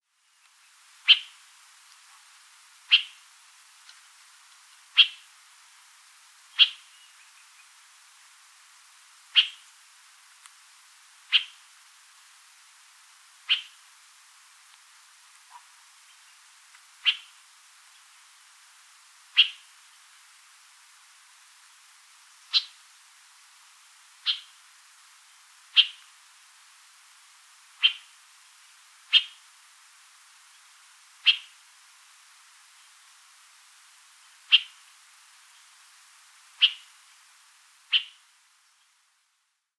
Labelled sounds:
Southern Tchagra (Tchagra tchagra)
- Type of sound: alarm call
- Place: Traka, Willowmore district, Eastern Cape, South Africa
- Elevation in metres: 900
- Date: 2017-09-14 08:11